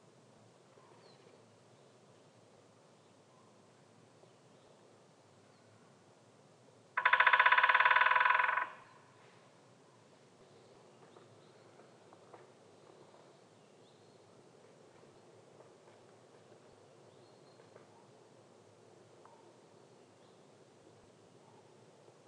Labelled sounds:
White-backed Woodpecker (Dendrocopos leucotos)
- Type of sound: drumming